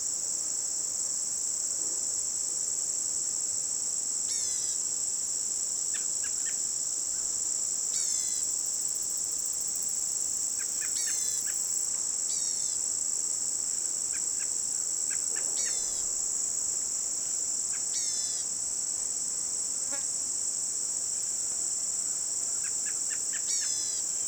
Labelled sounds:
Blue-grey Gnatcatcher (Polioptila caerulea)
- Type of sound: call